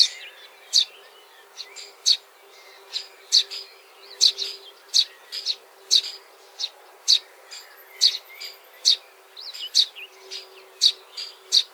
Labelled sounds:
Eurasian Tree Sparrow (Passer montanus)